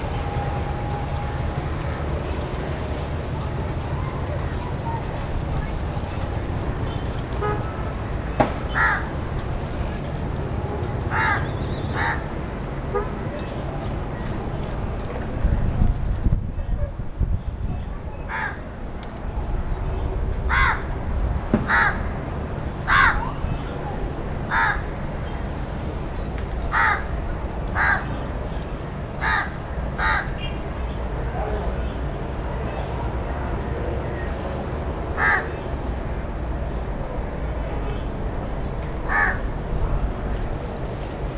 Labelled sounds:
House Crow (Corvus splendens)
- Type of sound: call